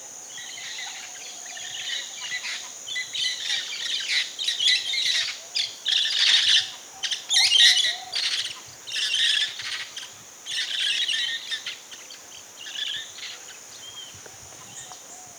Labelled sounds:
Brown-hooded Parrot (Pyrilia haematotis)
- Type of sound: flight call
- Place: Cureña, Sarapiqui, Heredia Province, Costa Rica
- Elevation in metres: 280
- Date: 2024-02-07 07:30